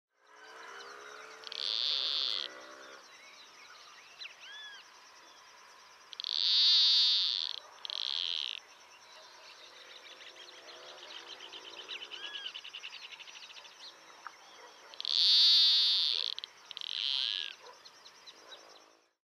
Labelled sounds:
White-tipped Plantcutter (Phytotoma rutila)
- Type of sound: call
- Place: Miramar west side, Córdoba, Argentina
- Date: 2013-10-27 17:00